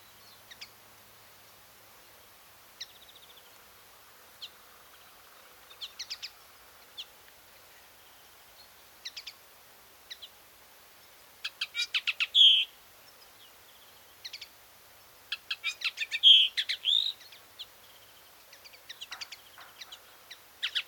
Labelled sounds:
Common Linnet (Linaria cannabina)
- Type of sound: song